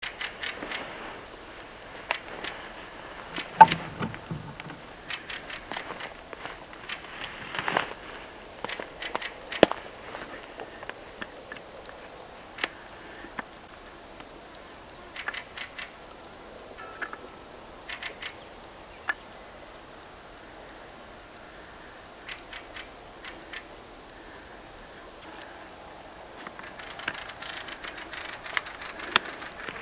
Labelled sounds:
Fieldfare (Turdus pilaris)
- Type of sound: alarm call
- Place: Khonuu, Momskiy Natsional'nyy Ulus, Respublika Sakha (Yakutiya), Russian Federation
- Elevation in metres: 190
- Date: 2021-06-03 18:00